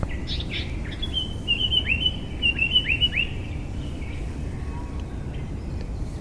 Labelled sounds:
African Paradise Flycatcher (Terpsiphone viridis)
- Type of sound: call
- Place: Thigiri Forest, Nairobi, Kenya
- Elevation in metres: 1700
- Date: 2015-04-25 16:00